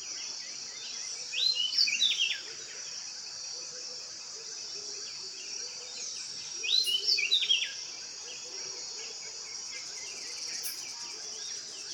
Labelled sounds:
Rufous-breasted Wren (Pheugopedius rutilus)
- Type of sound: song